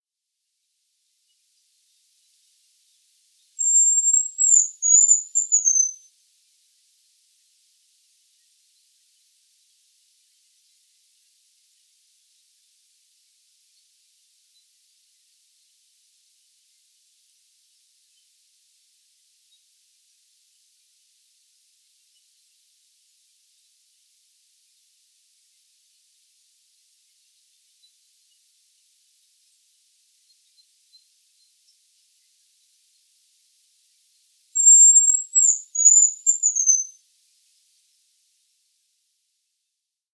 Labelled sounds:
Hazel Grouse (Tetrastes bonasia)
- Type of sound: song
- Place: Levanger, Nord-Trøndelag, Norway
- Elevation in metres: 170
- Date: 2017-04-29 14:00